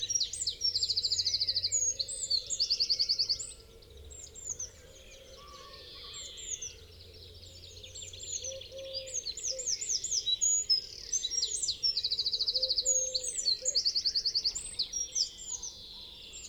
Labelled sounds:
Eurasian Wren (Troglodytes troglodytes)
- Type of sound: song
- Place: Ryedale District (near Helperthorpe), North Yorkshire, England, United Kingdom
- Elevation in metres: 80
- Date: 2015-05-01 05:46